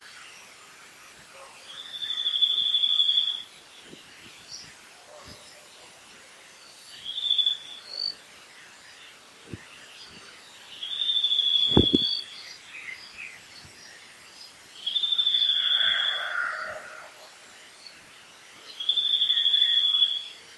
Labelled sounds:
Trilling Gnatwren (Ramphocaenus melanurus)
- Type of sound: song
- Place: Talgua, Catacamas, Olancho, Honduras
- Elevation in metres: 400
- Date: 2014-02-15 07:30